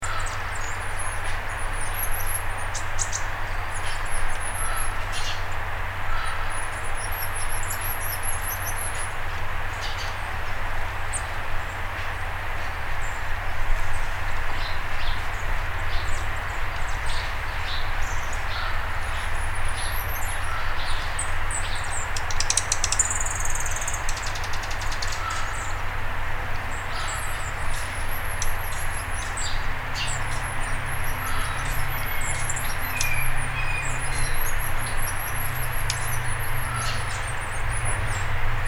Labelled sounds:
Chestnut-backed Chickadee (Poecile rufescens)
- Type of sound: call
- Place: Martindale Flats, Central Saanich, Vancouver Island, BC, Canada
- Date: 2013-01-26 15:23
- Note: whistling calls Recorded on a Marantz PMD661 recorder using a Sennheiser ME66 microphone